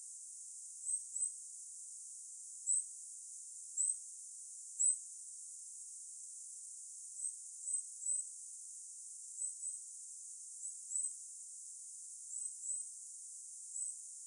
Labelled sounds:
Goldcrest (Regulus regulus)
- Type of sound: call